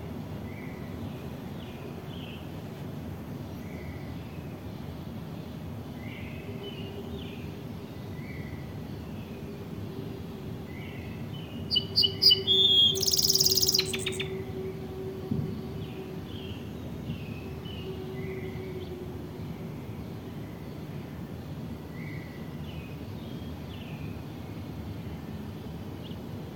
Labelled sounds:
Song Sparrow (Melospiza melodia)
- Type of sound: song